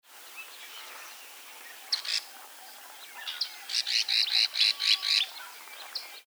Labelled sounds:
Cardinal Woodpecker (Dendropicos fuscescens)
- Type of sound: flight call
- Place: Bugungu Airstrip, Murchinson Falls National Park, Uganda
- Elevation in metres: 750
- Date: 2015-03-12 07:32